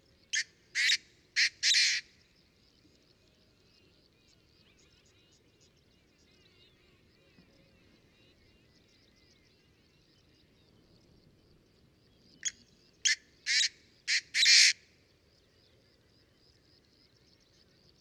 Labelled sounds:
Painted Francolin (Francolinus pictus)
- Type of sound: call